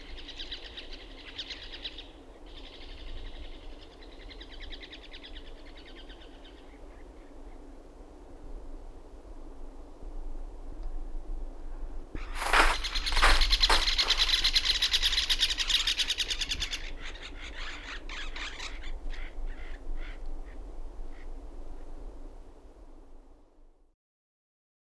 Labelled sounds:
Great Spotted Woodpecker (Dendrocopos major)